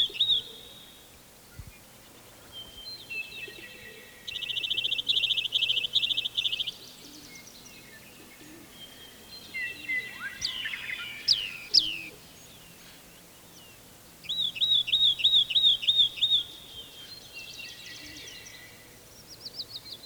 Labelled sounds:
Rock Wren (Salpinctes obsoletus)
- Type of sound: song